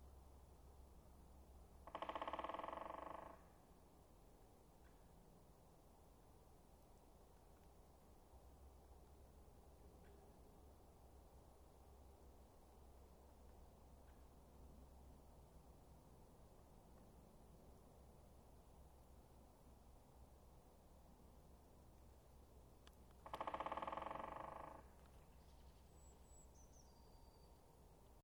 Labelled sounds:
White-backed Woodpecker (Dendrocopos leucotos)